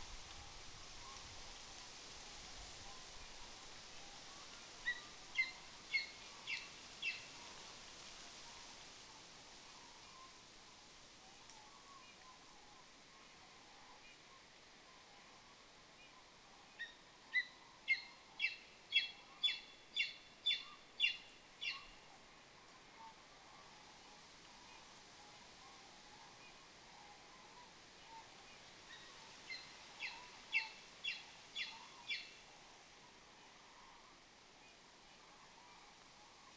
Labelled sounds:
Greater Spotted Eagle (Clanga clanga)